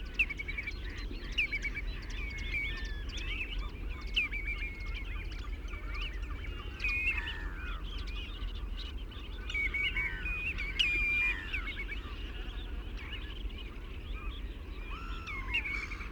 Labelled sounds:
Black-headed Gull (Chroicocephalus ridibundus)
- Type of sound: call